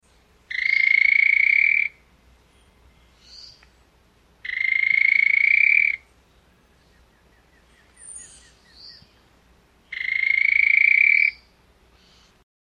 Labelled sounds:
Yellow Tyrannulet (Capsiempis flaveola)
- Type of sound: song
- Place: Reserva Ecológica de Guapiaçu, RJ, Brazil
- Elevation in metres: 900
- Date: 2006-07-11 13:45